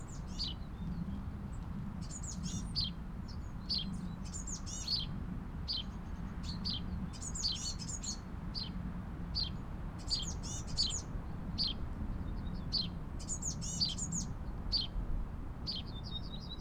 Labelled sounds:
Eurasian Blue Tit (Cyanistes caeruleus)
- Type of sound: call
- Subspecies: obscurus
- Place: Ryedale District, (near Helperthorpe), North Yorkshire, England, United Kingdom
- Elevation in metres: 80
- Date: 2020-02-26 08:08